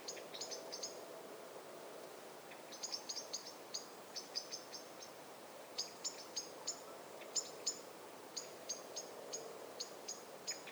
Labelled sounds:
Common Blackbird (Turdus merula)